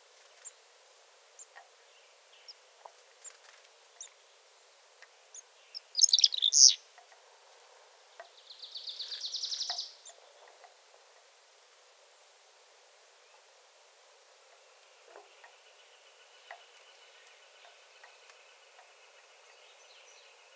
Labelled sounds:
Mexican Chickadee (Poecile sclateri)
- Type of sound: call